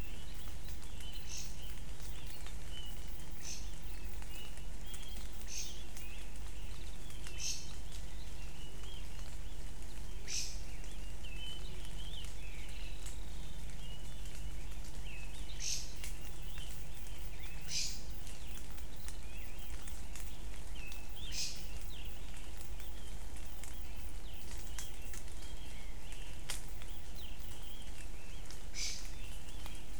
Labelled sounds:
Austral Thrush (Turdus falcklandii)
- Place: Estancilla, Valdivia, Chile
- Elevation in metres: 10
- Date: 2024-02-02 08:00